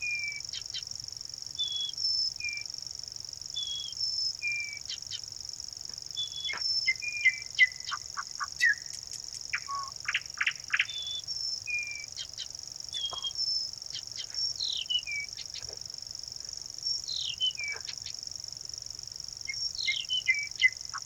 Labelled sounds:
Thrush Nightingale (Luscinia luscinia)
- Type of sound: song